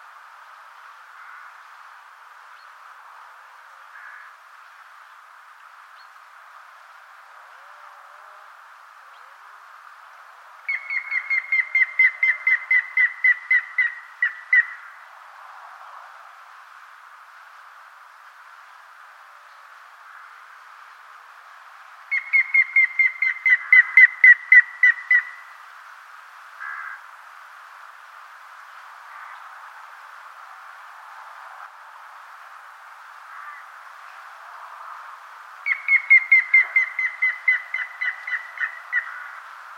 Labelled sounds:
Grey-headed Woodpecker (Picus canus)
- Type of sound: song